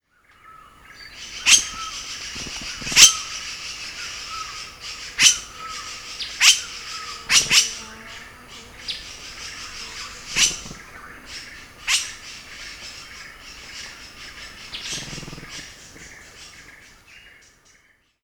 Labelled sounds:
White-throated Bulbul (Alophoixus flaveolus)
- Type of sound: call
- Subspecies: burmanicus
- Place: Thi Nuey Station, Thung Yai Naresuan Wildlife Sanctuary, Thailand
- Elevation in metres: 900
- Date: 2016-12-30 17:05